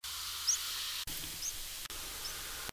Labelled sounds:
Water Pipit (Anthus spinoletta)
- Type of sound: flight call
- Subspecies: spinoletta
- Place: Konstancin-Jeziorna (near Obory), Piaseczno County, Masovian Voivodeship, Poland
- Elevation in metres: 80
- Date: 2013-02-14 15:00
- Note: Very rare vagrant in Masovian Voivodenship, bird unusually quiet and gave call 1 for 5 flushes. On 2013-02-23 still present